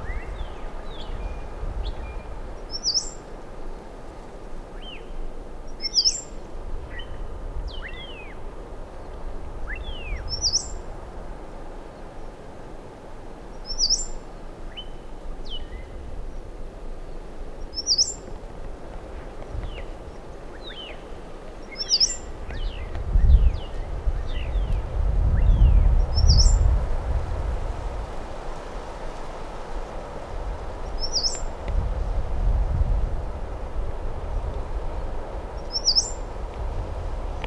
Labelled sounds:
Cabanis's Wren (Cantorchilus modestus)
- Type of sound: song